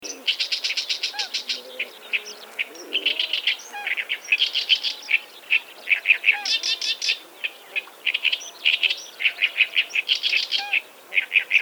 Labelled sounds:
Oriental Reed Warbler (Acrocephalus orientalis)
- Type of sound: song
- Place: Elsen Tasarkhai wetland, Tariat, Arkhangai, Mongolia
- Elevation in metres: 2100
- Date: 2017-06-02 06:56